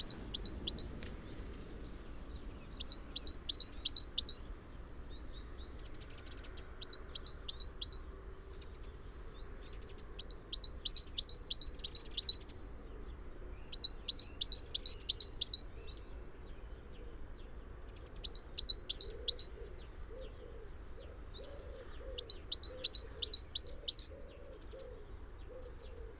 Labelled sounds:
Great Tit (Parus major)
- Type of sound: call
- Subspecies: newtoni
- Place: Great Britain (near Helperthorpe), North Yorkshire, England, United Kingdom
- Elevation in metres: 80
- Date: 2019-02-14 06:14
- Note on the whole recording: Great tit call ... not filtered ... parabolic ... background noise ... bird preening